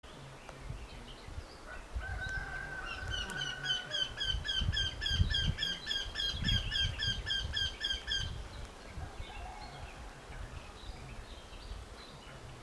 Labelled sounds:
Eurasian Wryneck (Jynx torquilla)
- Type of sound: song
- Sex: male
- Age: adult
- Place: Pochinok-Bybyt', Komsomol'skiy Rayon, Chuvashia Republic, Russian Federation
- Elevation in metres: 130
- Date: 2023-05-28 10:00